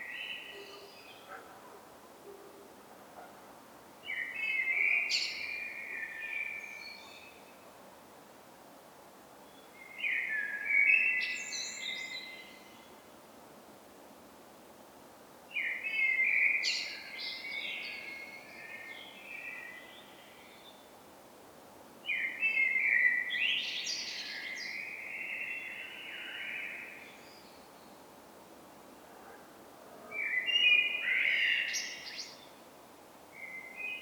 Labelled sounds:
Common Blackbird (Turdus merula)